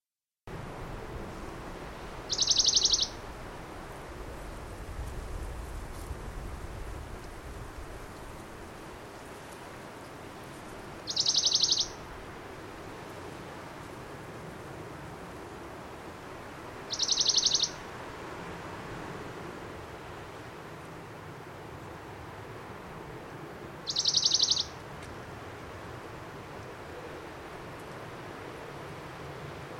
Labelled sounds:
Western Bonelli's Warbler (Phylloscopus bonelli)
- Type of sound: song
- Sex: male
- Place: Zollernalbkreis (near Burladingen), Tübingen, Baden-Württemberg, Germany
- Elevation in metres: 800
- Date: 2014-05-11 10:00